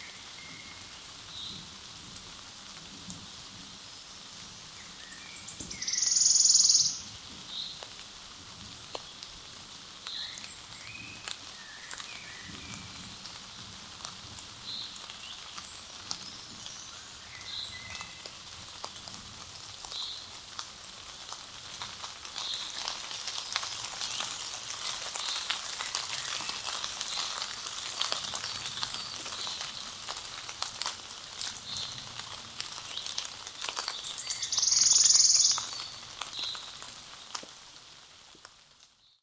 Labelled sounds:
Wood Warbler (Phylloscopus sibilatrix)
- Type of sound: song